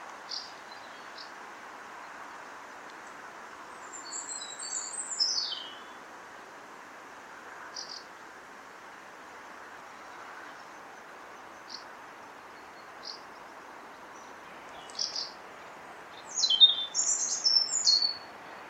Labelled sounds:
Common House Martin (Delichon urbicum)
- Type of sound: flight call
- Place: Estuário do Âncora, Caminha, Viana do Castelo, Portugal
- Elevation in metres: 0
- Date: 2024-04-06 12:39